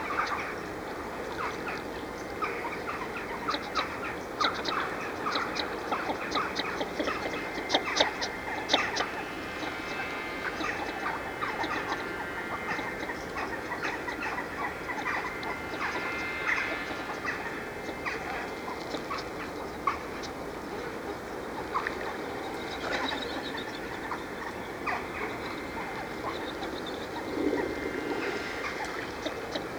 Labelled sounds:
Northern Shoveler (Spatula clypeata)